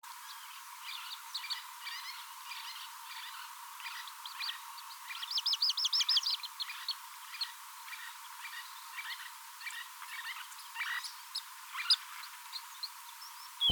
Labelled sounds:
Little Tern (Sternula albifrons)
- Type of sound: flight call
- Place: Kazaly District, Kyzylorda Province, Kazakhstan
- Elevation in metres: 90
- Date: 2014-05-16 05:00